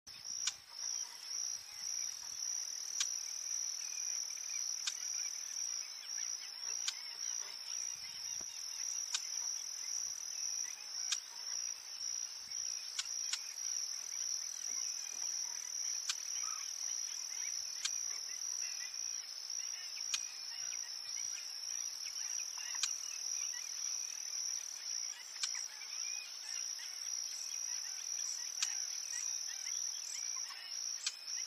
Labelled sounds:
Eurasian Reed Warbler (Acrocephalus scirpaceus)
- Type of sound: call
- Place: brazo del este, sevilla, andalucía, Spain
- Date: 2016-03-29